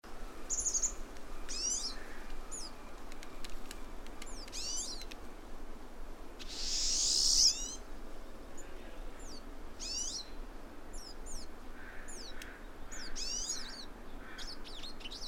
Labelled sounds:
Pine Siskin (Spinus pinus)